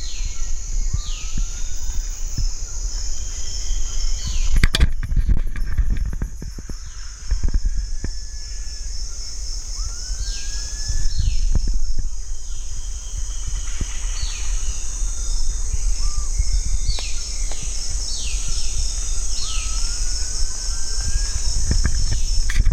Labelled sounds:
Blue-throated Piping Guan (Pipile cumanensis)
- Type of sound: whistle